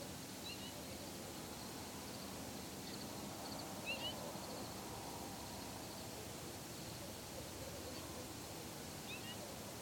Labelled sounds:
Trumpeter Finch (Bucanetes githagineus)
- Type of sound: flight call, nocturnal flight call
- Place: Province de Boulemane, Fès-Meknès, Morocco
- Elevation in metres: 950
- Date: 2020-05-25 23:00